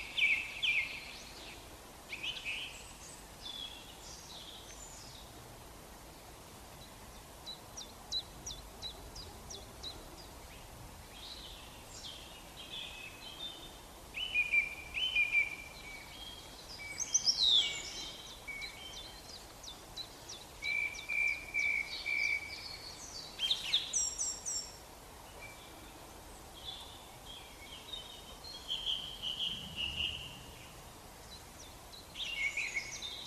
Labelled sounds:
Song Thrush (Turdus philomelos)
- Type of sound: song